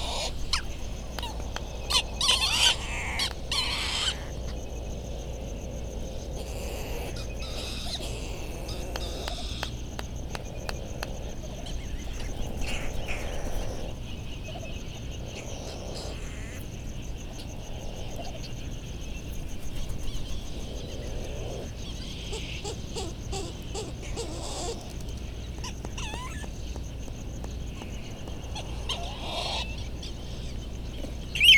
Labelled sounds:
Bonin Petrel (Pterodroma hypoleuca)